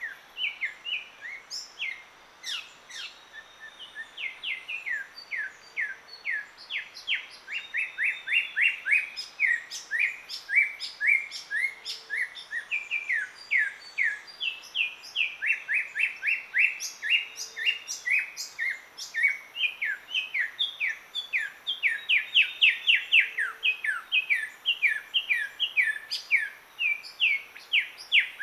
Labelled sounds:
Olive Tanager (Chlorothraupis frenata)